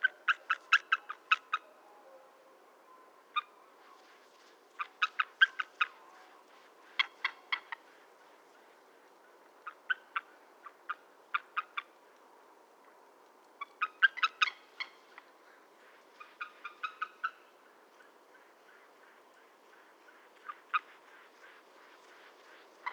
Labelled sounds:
White-tailed Eagle (Haliaeetus albicilla)
- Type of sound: alarm call